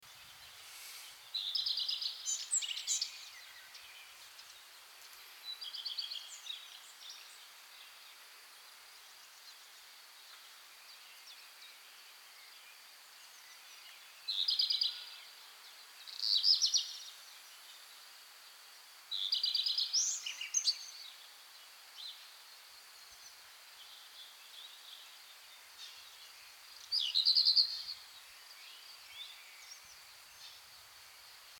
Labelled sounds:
Common Redstart (Phoenicurus phoenicurus)
- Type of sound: imitation, song
- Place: Gemeinde Schlins (near Schlins), Feldkirch, Vorarlberg, Austria
- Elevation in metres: 500
- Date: 2019-05-09 09:00
- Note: mixed singer imitating Black Redstart